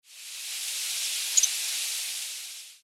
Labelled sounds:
Mottled Piculet (Picumnus nebulosus)
- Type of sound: call
- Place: Caracoles, Maldonado, Uruguay
- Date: 2003-08-18